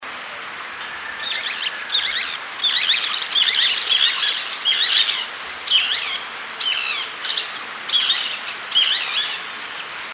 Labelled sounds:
Boat-billed Flycatcher (Megarynchus pitangua)
- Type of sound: duet
- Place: Fazenda Pedra Branca, Estação Ecológica de Murici, Murici, Alagoas, Brazil
- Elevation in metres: 420
- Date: 2018-02-25 12:52
- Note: DCB 744-3g